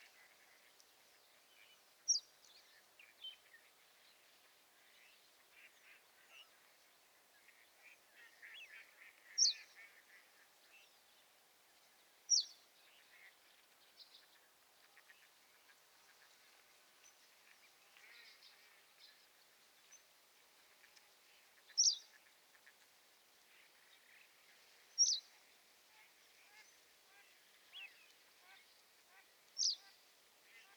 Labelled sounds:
Pallas's Reed Bunting (Emberiza pallasi)
- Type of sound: call